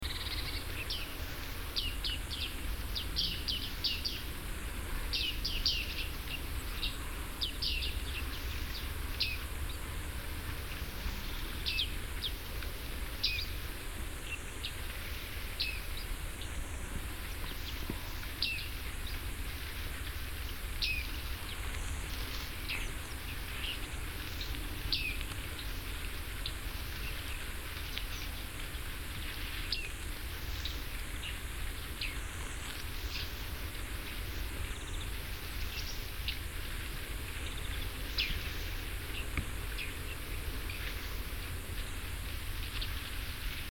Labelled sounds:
Bearded Reedling (Panurus biarmicus)
- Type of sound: Call
- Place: Vendelsjön, Uppland, Sweden
- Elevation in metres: 0
- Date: 1991-10-06 9:10